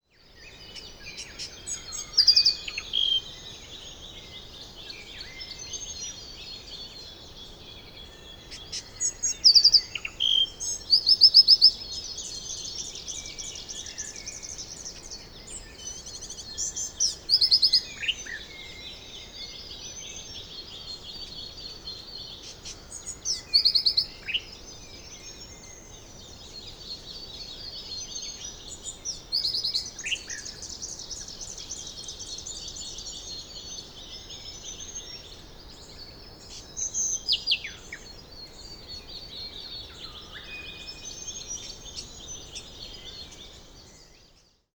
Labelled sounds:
Tasmanian Thornbill (Acanthiza ewingii)
- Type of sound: call, song
- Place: Loongana, Central Coast Council, Tasmania, Australia
- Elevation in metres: 440
- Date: 2023-09-14 05:35